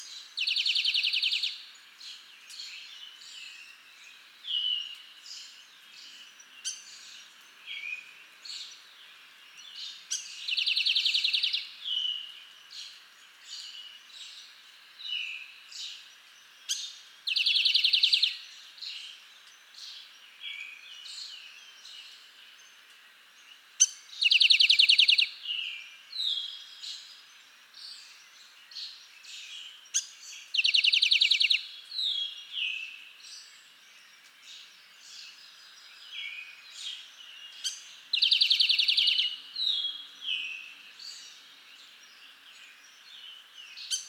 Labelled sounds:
Canyon Towhee (Melozone fusca)
- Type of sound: song
- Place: Lomas de Bezares Miguel Hidalgo Mexico city, Mexico
- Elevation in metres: 2500
- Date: 2021-06-13 06:30